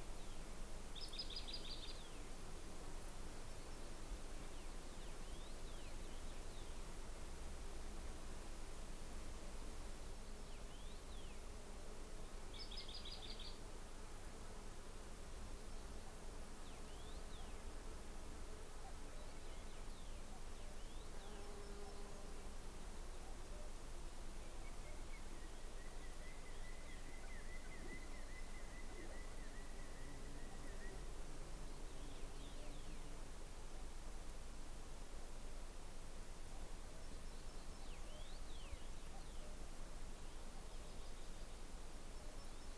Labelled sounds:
Dusky Warbler (Phylloscopus fuscatus)
- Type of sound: song